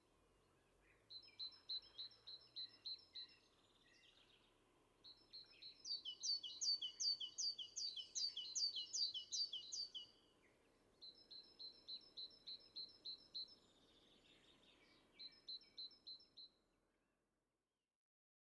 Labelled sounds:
Great Tit (Parus major)
- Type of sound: song